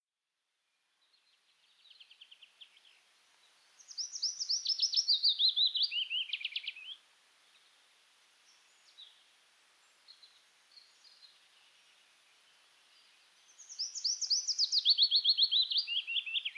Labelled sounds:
Willow Warbler (Phylloscopus trochilus)
- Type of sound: imitation, song
- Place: Emst, Epe, Gelderland, Netherlands
- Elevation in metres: 30
- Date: 2017-05-23 07:43
- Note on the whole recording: starts as a Coal Tit